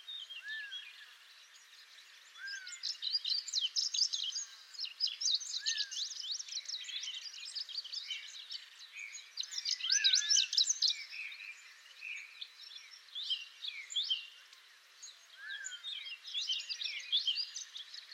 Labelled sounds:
Lazuli Bunting (Passerina amoena)
- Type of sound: song